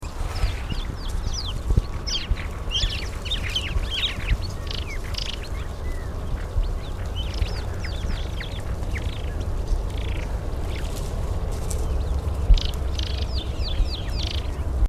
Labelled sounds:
Banded Quail (Philortyx fasciatus)
- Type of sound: call
- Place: Mex Jalisco, Foothills Nevado de Colima, Mexico
- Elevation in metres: 1300
- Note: group, and mono recording